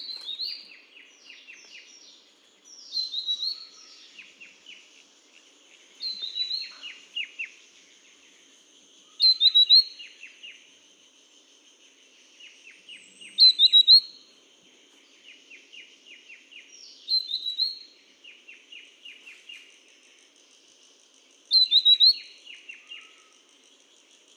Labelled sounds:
Grey-headed Canary-flycatcher (Culicicapa ceylonensis)
- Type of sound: song